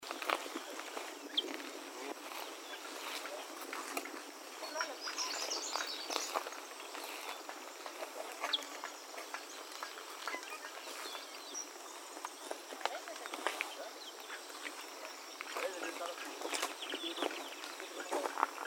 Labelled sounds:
Madagascar Starling (Hartlaubius auratus)
- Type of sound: song
- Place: ca 4.5 km NNE of Perinet, Toamasina Prov., Madagascar
- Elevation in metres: 930
- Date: 2007-12-01 08:05
- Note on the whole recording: Quiet 'clink' and 'tew' notes given by displaying male near female